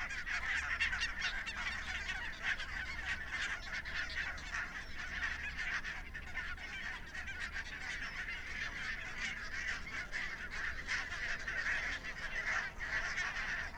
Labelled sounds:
Barnacle Goose (Branta leucopsis)